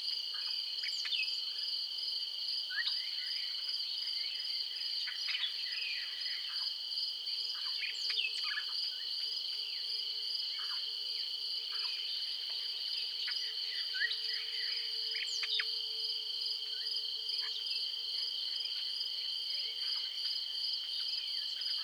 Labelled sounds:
Hooded Oriole (Icterus cucullatus)